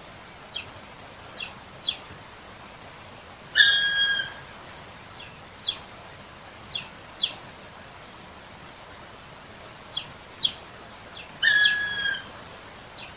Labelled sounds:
Black Woodpecker (Dryocopus martius)